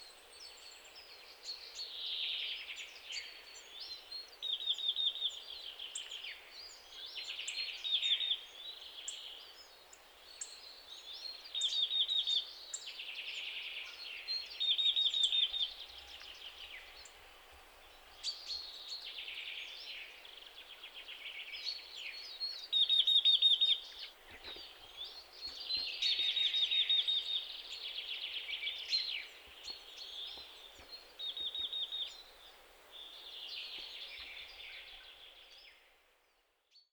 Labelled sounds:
Red Crossbill (Loxia curvirostra)
- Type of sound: song